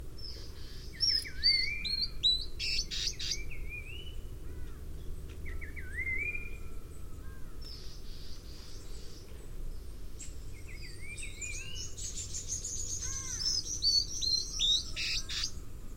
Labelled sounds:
Rufous-tailed Antbird (Drymophila genei)
- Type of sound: song
- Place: Parque Estadual dos Três Picos, Nova Friburgo, RJ, Brazil
- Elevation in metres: 1300
- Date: 2018-06-30 07:00